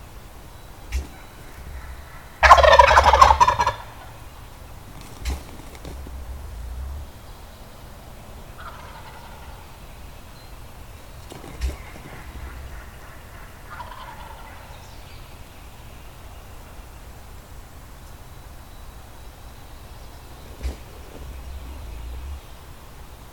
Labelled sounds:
Wild Turkey (Meleagris gallopavo)
- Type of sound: song